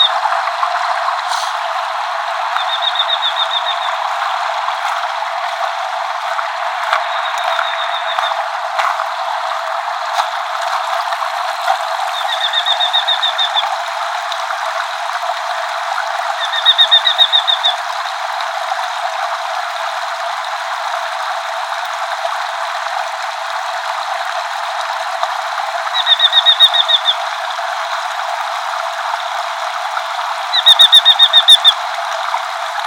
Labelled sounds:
Paramo Tapaculo (Scytalopus opacus)
- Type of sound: song